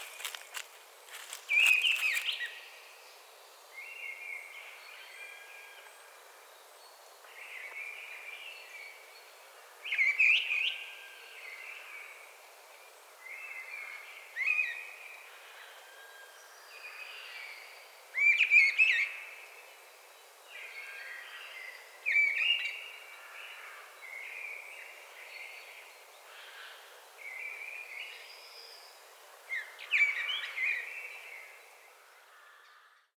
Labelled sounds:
Mistle Thrush (Turdus viscivorus)
- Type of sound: song